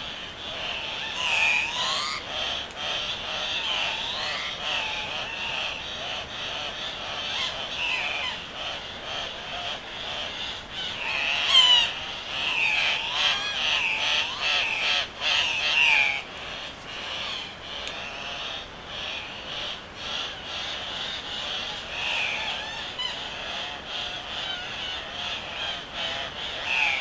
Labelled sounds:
Andean Cock-of-the-rock (Rupicola peruvianus)
- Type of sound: call